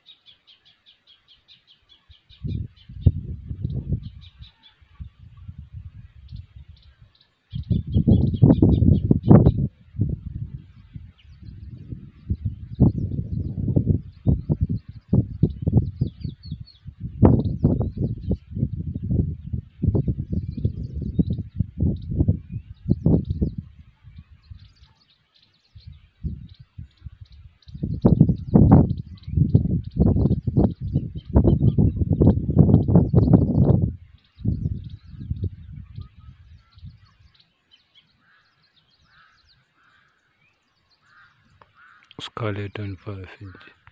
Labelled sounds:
Scarlet-chested Sunbird (Chalcomitra senegalensis)
- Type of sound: call